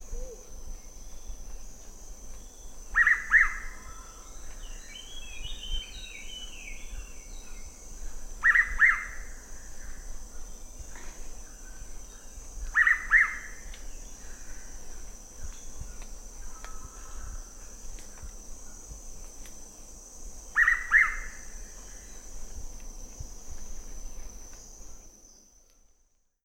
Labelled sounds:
Elegant Pitta (Pitta elegans)
- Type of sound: song
- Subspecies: maria
- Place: KM51 Forest Patches, 8km East of Lewa, Indonesia
- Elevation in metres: 650
- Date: 2016-10-02 10:00